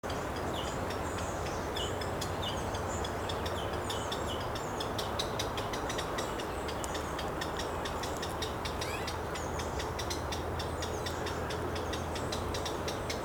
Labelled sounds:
Eurasian Wryneck (Jynx torquilla)
- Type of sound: alarm call
- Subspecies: torquilla
- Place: Cheboksary, gorod Cheboksary, Республика Чувашская - Чувашия, Russian Federation
- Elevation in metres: 190
- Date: 2014-06-25 13:00